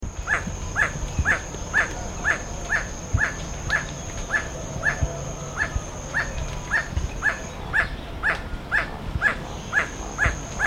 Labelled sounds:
Blue-throated Toucanet (Aulacorhynchus caeruleogularis)
- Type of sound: call
- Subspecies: caeruleogularis
- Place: Cerro Gaital, Anton, Cocle, Panama
- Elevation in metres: 800
- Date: 2007-06-19 8:30